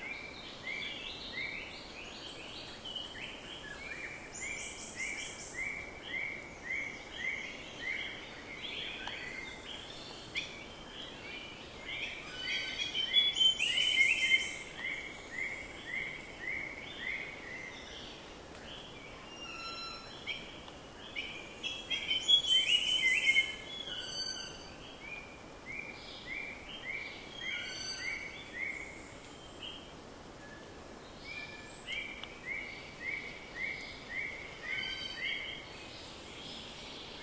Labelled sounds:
Blue-crowned Racket-tail (Prioniturus discurus)
- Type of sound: call